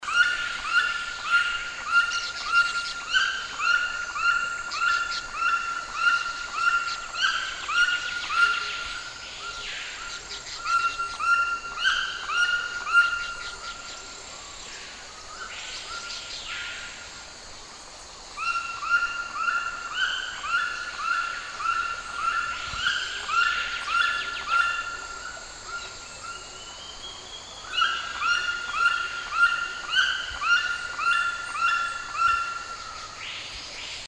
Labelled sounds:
White-throated Toucan (Ramphastos tucanus)
- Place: Peru Manu Wildlife Centre, Madre de Dios, Peru
- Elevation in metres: 300
- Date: 2008-07-17